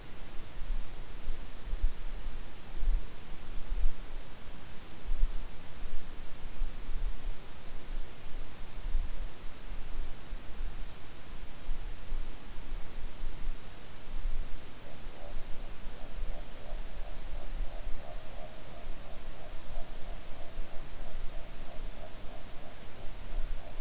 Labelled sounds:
Australian Boobook (Ninox boobook)
- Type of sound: song
- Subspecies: boobook
- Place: Black Range State Forest, Murrindindi Shire, Victoria, Australia
- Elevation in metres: 650
- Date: 2019-10-02 02:59